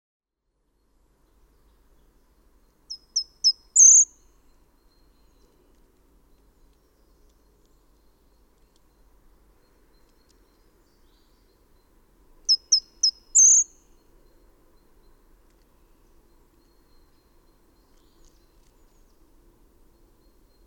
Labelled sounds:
Short-toed Treecreeper (Certhia brachydactyla)
- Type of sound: call
- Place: Lier, Antwerp, Flanders, Belgium
- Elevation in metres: 20
- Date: 2021-01-31 10:00